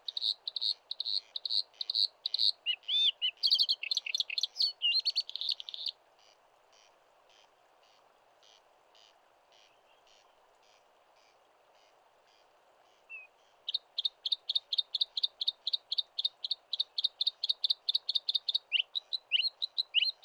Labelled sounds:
Bluethroat (Luscinia svecica)
- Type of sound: song